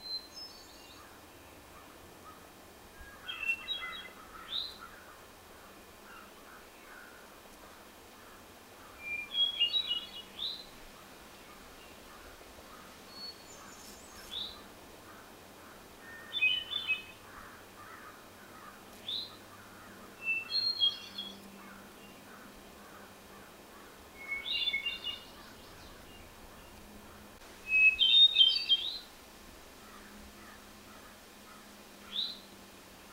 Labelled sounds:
Hermit Thrush (Catharus guttatus)
- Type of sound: song